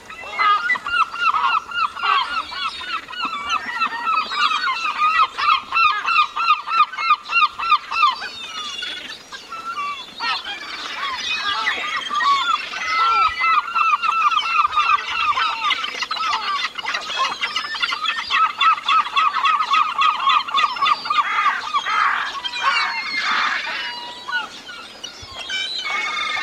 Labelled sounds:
European Herring Gull (Larus argentatus)
- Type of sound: call
- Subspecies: argenteus
- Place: Refuse Dump, St Mary's, Isles of Scilly, England, United Kingdom
- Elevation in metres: 10
- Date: 2013-02-23 12:30
- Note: Approximately 120 birds; about half were scavenging among refuse whilst the remainder circled overhead. Majority of group comprised of adults and first winters; lesser numbers of second winters and fewer third winters. Recording unedited